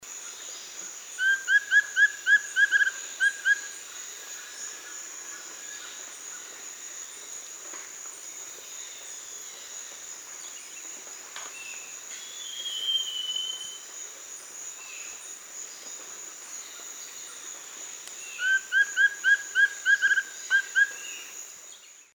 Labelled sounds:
Wing-barred Piprites (Piprites chloris)
- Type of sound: song
- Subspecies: boliviana
- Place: Guajará-Mirim, RO. c.20 km SE of Pakaas Palafitas Lodge, Brazil
- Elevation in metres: 130
- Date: 2003-03-27 06:38
- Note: Terra firme forest fragment. Singing at top of 25-30 m high tree. ssp. presumed from location